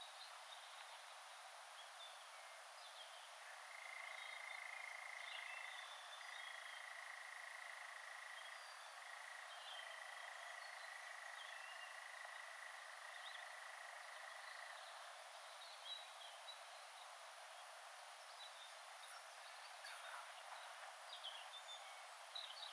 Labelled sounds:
European Nightjar (Caprimulgus europaeus)